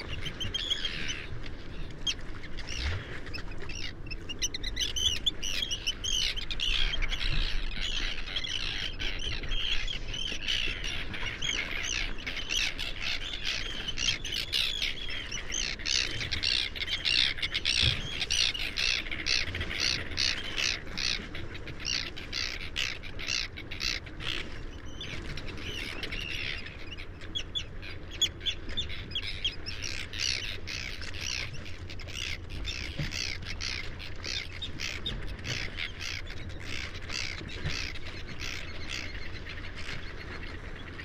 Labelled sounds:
Arctic Tern (Sterna paradisaea)
- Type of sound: call